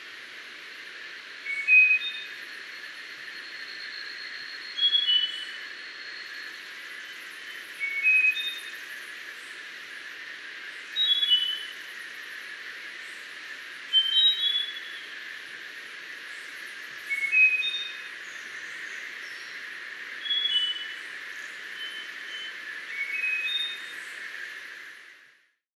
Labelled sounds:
Slaty-backed Nightingale-Thrush (Catharus fuscater)
- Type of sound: song